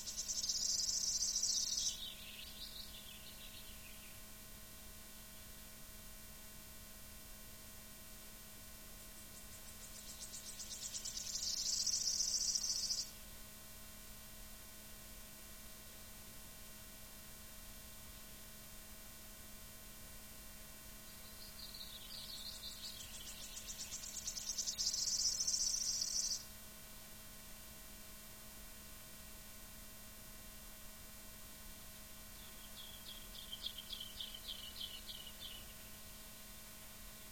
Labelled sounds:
Wood Warbler (Phylloscopus sibilatrix)
- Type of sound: song